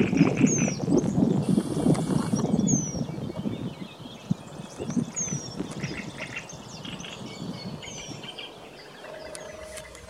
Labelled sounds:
Eurasian Penduline Tit (Remiz pendulinus)
- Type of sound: call